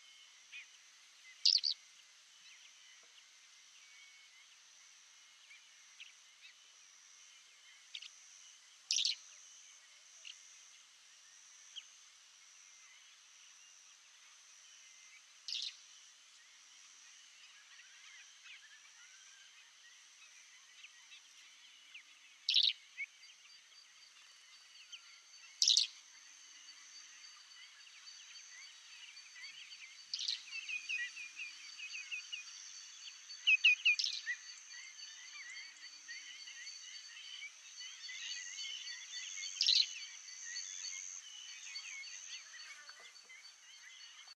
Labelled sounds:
Asian Short-toed Lark (Alaudala cheleensis)
- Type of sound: call